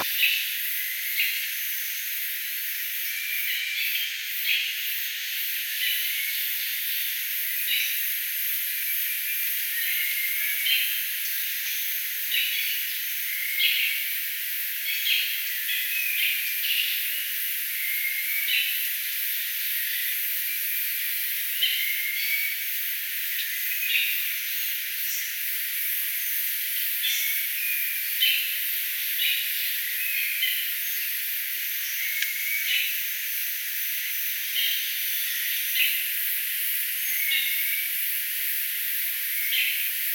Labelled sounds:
Yellow-streaked Greenbul (Phyllastrephus flavostriatus)
- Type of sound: call
- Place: Vikongwa camp and general area, Ndundulu, Udzungwa Mts, Tanzania
- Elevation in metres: 1385
- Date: 2018-11-03 15:34